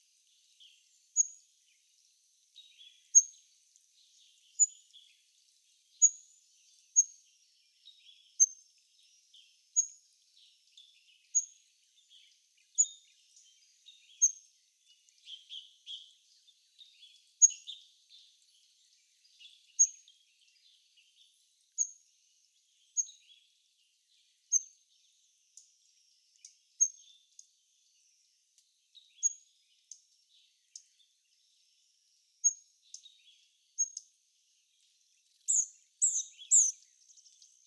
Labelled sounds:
Olive-backed Pipit (Anthus hodgsoni)
- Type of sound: alarm call, flight call
- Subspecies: yunnanensis
- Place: Pak Sha O, Sai Kung District, New Territories, Hong Kong, China
- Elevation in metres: 70
- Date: 2021-11-14 07:00
- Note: Mainly alarm; three flight calls at end. Normalised, 24dB HP filter at 4500Hz